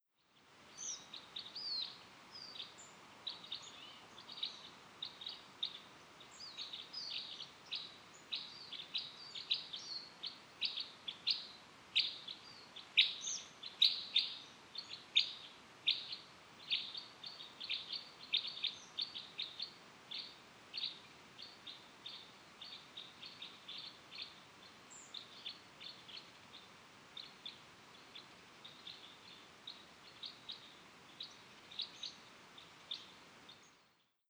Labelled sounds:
Red Crossbill (Loxia curvirostra)
- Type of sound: call
- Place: Överrödå, Umeå, Västerbottens län, Sweden
- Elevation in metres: 280
- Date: 2021-08-06 12:00